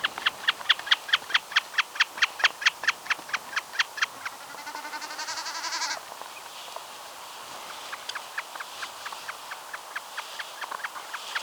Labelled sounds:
Common Snipe (Gallinago gallinago)
- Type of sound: flight call, song, display
- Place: Western Region, Iceland
- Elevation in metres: 20
- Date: 2018-07-14 05:00